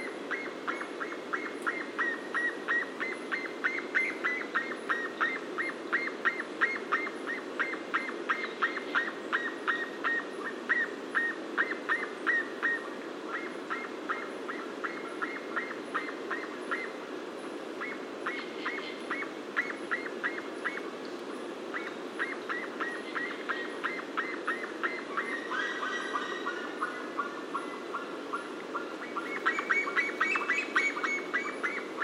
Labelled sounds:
Cauca Guan (Penelope perspicax)
- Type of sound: call